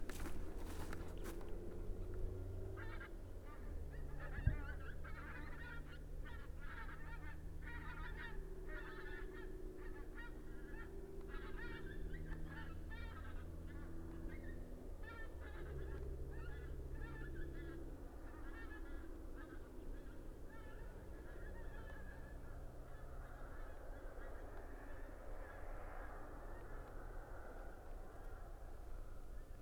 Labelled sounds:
Pink-footed Goose (Anser brachyrhynchus)
- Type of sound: call, flight call
- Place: Ryedale District (near Helperthorpe), North Yorkshire, England, United Kingdom
- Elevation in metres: 80
- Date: 2019-01-18 09:37
- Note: Pink-footed geese call ... not filtered ... parabolic ... background noise